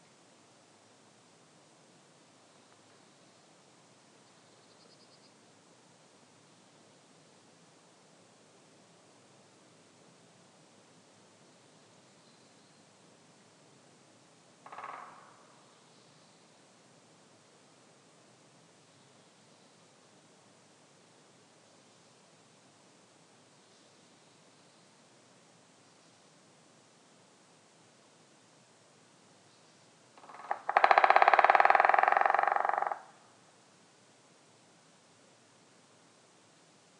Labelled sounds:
White-backed Woodpecker (Dendrocopos leucotos)
- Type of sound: drumming